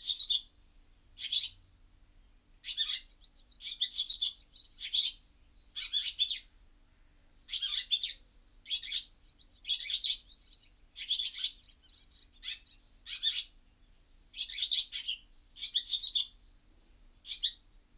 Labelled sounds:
Barn Swallow (Hirundo rustica)
- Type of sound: song